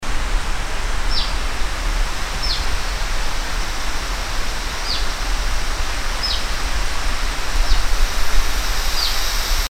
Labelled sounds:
Cockerell's Fantail (Rhipidura cockerelli)
- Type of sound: call
- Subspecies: lavellae
- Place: Ranongga, Western Province, Solomon Islands
- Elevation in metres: 150
- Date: 2006-12-16 13:30